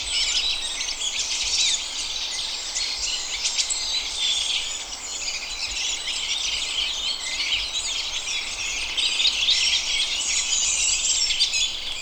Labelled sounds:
Redwing (Turdus iliacus)
- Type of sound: call